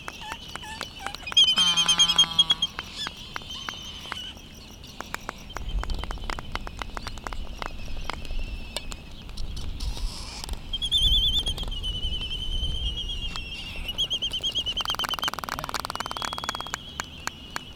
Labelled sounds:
Laysan Albatross (Phoebastria immutabilis)